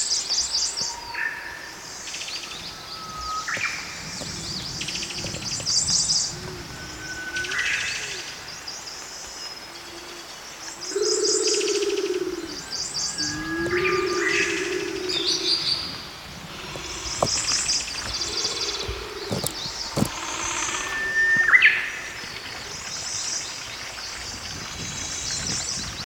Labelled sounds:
Japanese Wood Pigeon (Columba janthina)
- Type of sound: song